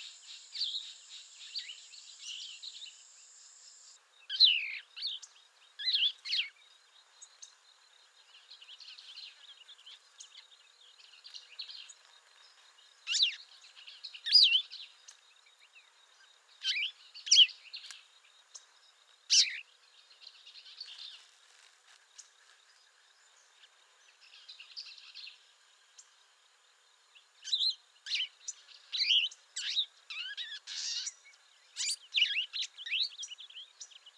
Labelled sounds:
Cassin's Vireo (Vireo cassinii)